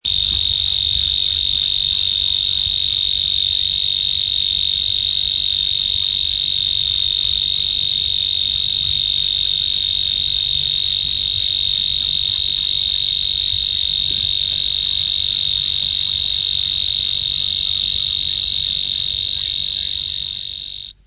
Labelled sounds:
Savi's Warbler (Locustella luscinioides)
- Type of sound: song
- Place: Horten, Horten, Vestfold, Norway
- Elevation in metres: 2
- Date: 1971-06-07 22:30
- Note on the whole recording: 1971:06:07